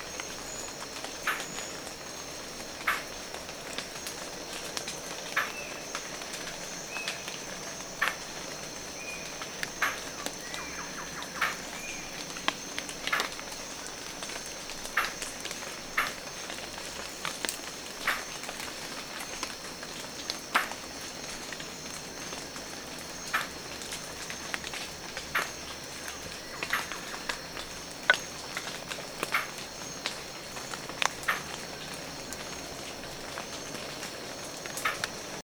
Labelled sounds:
Black-bellied Gnateater (Conopophaga melanogaster)
- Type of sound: canto